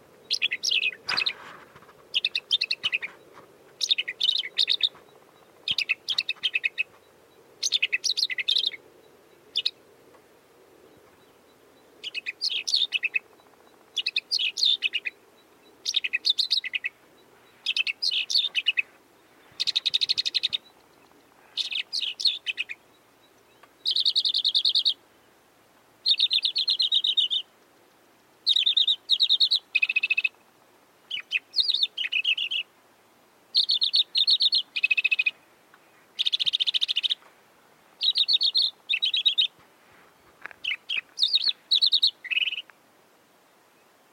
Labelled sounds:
Melodious Lark (Mirafra cheniana)